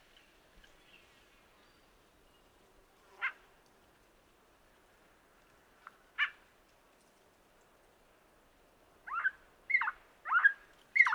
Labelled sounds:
Spotted Wren (Campylorhynchus gularis)